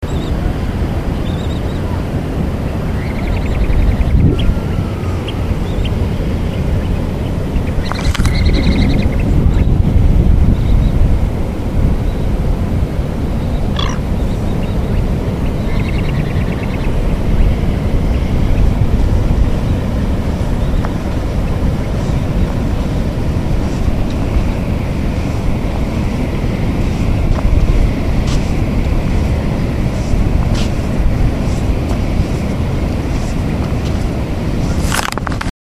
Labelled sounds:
White-fronted Plover (Charadrius marginatus)
- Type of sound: alarm call
- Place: Groot Brak Estuary, Southern Cape, South Africa
- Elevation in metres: 1
- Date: 2011-06-11